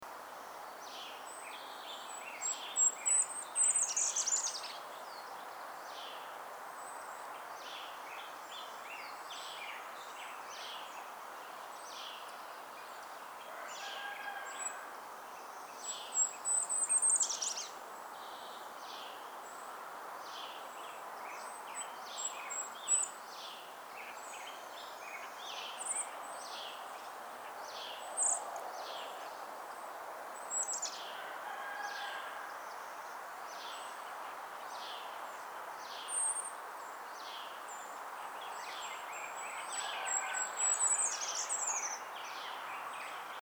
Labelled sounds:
Golden-crowned Kinglet (Regulus satrapa)
- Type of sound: call, song
- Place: Parque Ejidal San Nicolás Totolapan, Distrito Federal, Mexico
- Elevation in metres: 2900
- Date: 2015-03-15 10:58